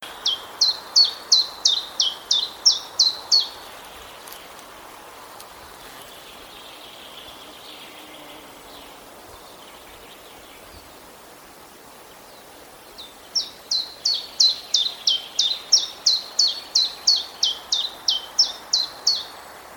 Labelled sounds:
Common Chiffchaff (Phylloscopus collybita)
- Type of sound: song
- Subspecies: collybita
- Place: Kuligow, Mazowieckie region, Poland
- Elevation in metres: 60
- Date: 2009-04-07